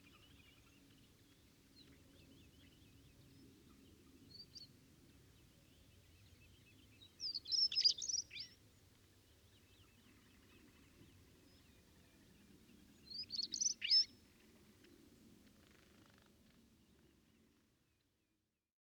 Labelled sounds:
African Stonechat (Saxicola torquatus)
- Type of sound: song